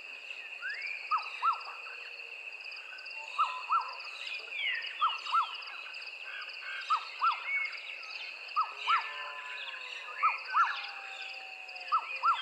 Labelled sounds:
Freckled Nightjar (Caprimulgus tristigma)
- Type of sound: song